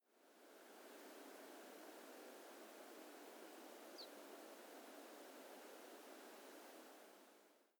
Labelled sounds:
Ortolan Bunting (Emberiza hortulana)
- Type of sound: call, flight call, nocturnal flight call, tew call
- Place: Tychy Hetmańska (near Tychy), Tychy, śląskie, Poland
- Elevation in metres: 260
- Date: 2020-09-18 00:05